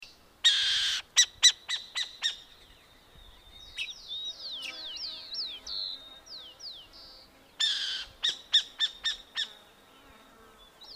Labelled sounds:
Burrowing Owl (Athene cunicularia)
- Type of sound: alarm call
- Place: Chicauma, Chile
- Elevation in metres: 800
- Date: 2014-10-25 10:00